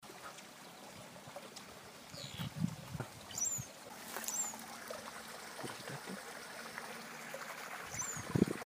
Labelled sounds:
Screaming Cowbird (Molothrus rufoaxillaris)
- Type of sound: call
- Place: San Fernando, Colchagua, VI Región, Chile
- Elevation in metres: 340
- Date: 2015-10-10 18:30